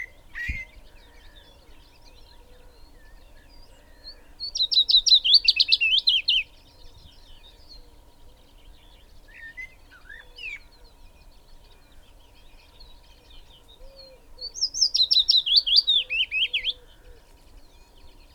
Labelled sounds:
Willow Warbler (Phylloscopus trochilus)
- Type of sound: song